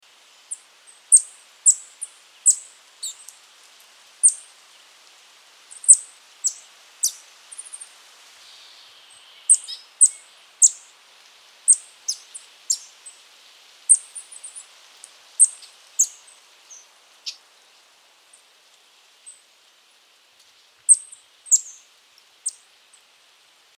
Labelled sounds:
Olive-capped Warbler (Setophaga pityophila)
- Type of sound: call
- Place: La Guira NP, Pinar del Río, Cuba
- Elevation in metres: 280
- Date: 2015-04-08